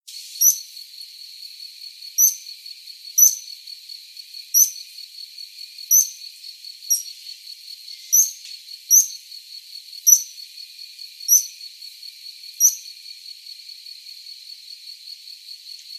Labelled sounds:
Blue-throated Mountaingem (Lampornis clemenciae)
- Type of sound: song
- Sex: male
- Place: Stewart Campground, Cave Creek Canyon, Chiricahua Mountains, Cochise County, Arizona, United States
- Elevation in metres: 1500
- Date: 2016-08-23 20:00
- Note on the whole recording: Processed with amplification, low and high pass filters in Audacity